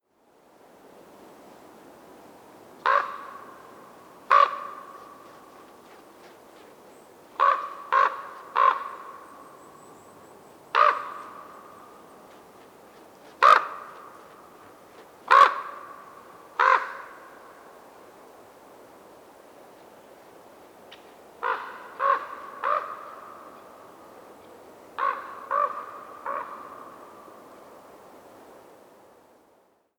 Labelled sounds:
Northern Raven (Corvus corax)
- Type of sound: flight call
- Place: Gmina Wyry (near Wyry), Powiat mikołowski, Śląskie, Poland
- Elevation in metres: 260
- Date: 2020-10-18 16:00
- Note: Pine forest, ME 66, ZOOM H5